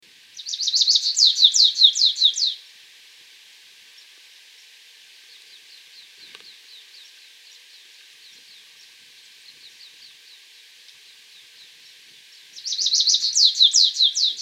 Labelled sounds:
Stripe-tailed Yellow Finch (Sicalis citrina)
- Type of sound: song
- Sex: male
- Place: Carrancas, Carrancas, Minas Gerais, Brazil
- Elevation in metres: 1100
- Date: 2015-03-21 09:30